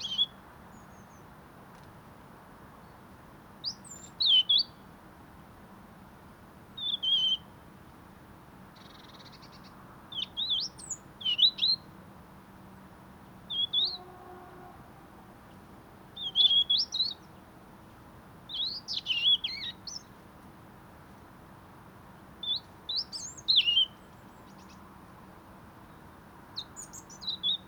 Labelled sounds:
European Robin (Erithacus rubecula)